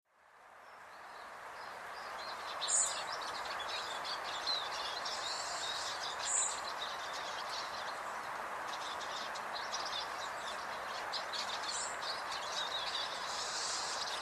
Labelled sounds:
Eurasian Siskin (Spinus spinus)
- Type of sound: call
- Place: Genneper Parken, Eindhoven, Noord-Brabant, Netherlands
- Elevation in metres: 20
- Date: 2019-11-13 11:55
- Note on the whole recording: a flock of birds